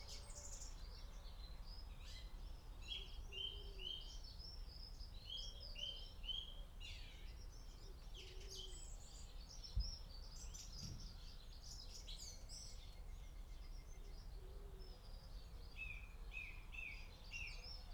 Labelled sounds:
Dunnock (Prunella modularis)